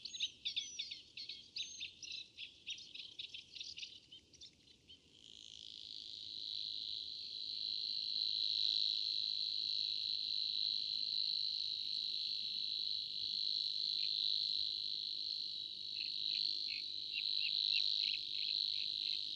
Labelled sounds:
Savi's Warbler (Locustella luscinioides)
- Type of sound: song